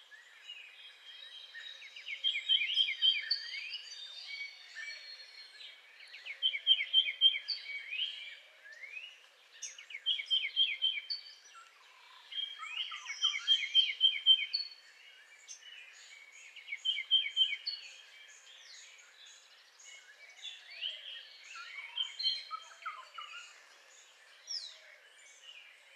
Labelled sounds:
Golden Vireo (Vireo hypochryseus)
- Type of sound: song